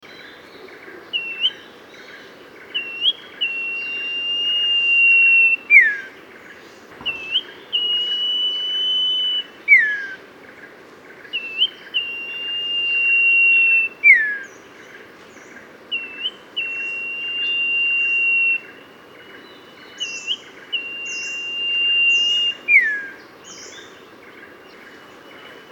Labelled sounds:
Common Iora (Aegithina tiphia)
- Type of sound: song
- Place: Cat Tien National Park, Cochinchina, Vietnam
- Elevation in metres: 70
- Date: 2013-01-03 11:55